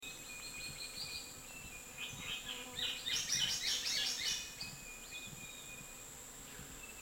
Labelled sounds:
Bridled Honeyeater (Bolemoreus frenatus)
- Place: Mt. Lewis, Julatten, Queensland, Australia
- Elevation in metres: 1000
- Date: 2021-04-08 09:00
- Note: A bird calling from rainforest